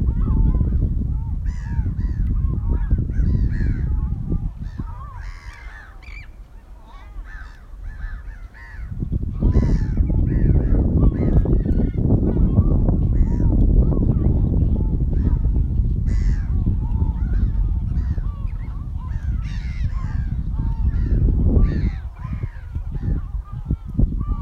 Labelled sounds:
Grey-headed Gull (Chroicocephalus cirrocephalus)